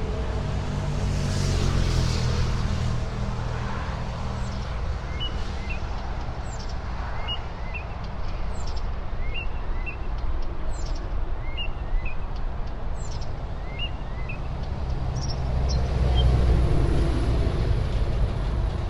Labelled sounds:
Blyth's Reed Warbler (Acrocephalus dumetorum)
- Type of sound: song